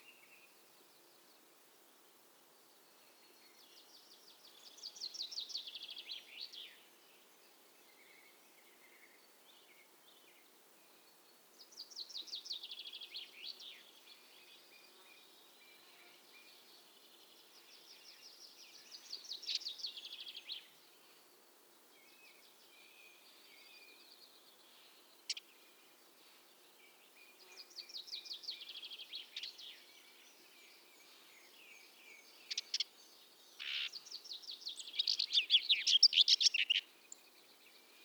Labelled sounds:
Common Whitethroat (Curruca communis)